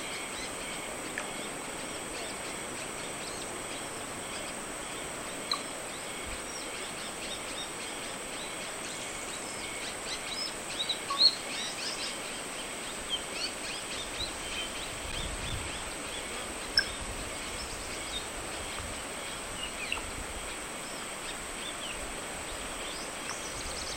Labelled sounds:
White-necked Myna (Streptocitta albicollis)
- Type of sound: call